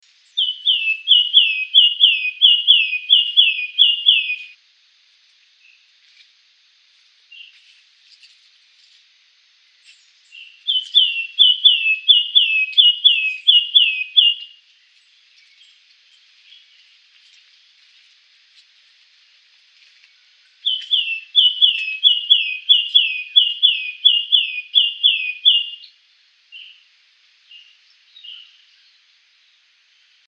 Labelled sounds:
Biak Black Flycatcher (Myiagra atra)
- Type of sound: song
- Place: Biak Island, Indonesia
- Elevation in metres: 30
- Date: 2009-07-20